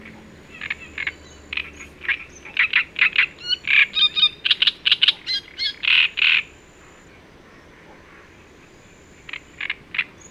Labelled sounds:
Great Reed Warbler (Acrocephalus arundinaceus)
- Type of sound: song
- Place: Braccagni, Grosseto, Italy
- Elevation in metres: 10
- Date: 2011-05-20 18:00